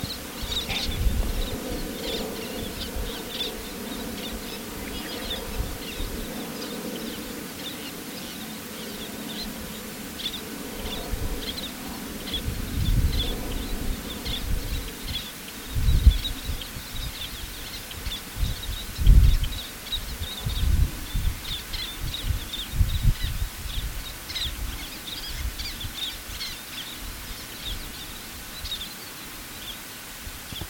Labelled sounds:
Least Tern (Sternula antillarum)
- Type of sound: song
- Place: Sandy Hook, Monmouth Co., NJ, United States
- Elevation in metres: 0
- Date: 2020-06-05 08:00